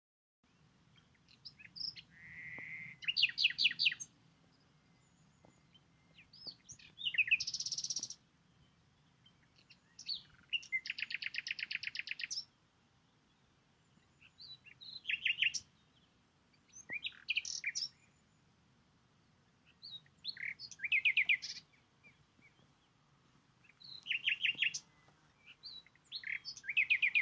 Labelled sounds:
Common Nightingale (Luscinia megarhynchos)
- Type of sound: song
- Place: Castel Focognano, Province of Arezzo, Tuscany, Italy
- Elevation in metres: 300
- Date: 2022-05-17 15:30